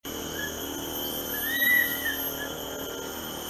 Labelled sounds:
Changeable Hawk-Eagle (Nisaetus cirrhatus)
- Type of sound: call
- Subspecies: limnaeetus
- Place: Ayer Hitam Forest Reserve, Puchong, Selangor, Malaysia
- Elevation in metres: 50
- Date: 2021-04-22 10:08